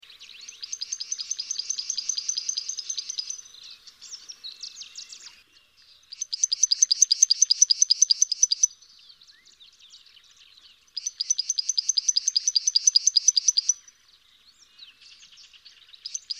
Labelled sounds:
Black-chested Prinia (Prinia flavicans)
- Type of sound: song
- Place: Witsand, South Africa
- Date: 2006-12-23